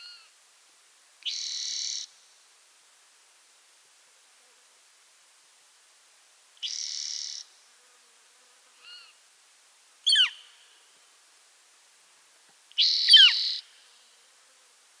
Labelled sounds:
Spotted Towhee (Pipilo maculatus)
- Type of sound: song